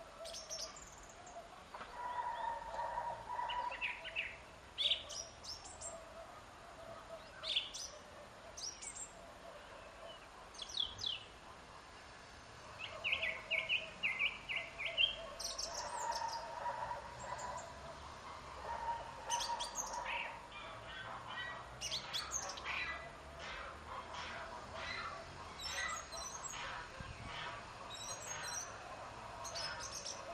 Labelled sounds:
Song Thrush (Turdus philomelos)
- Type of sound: song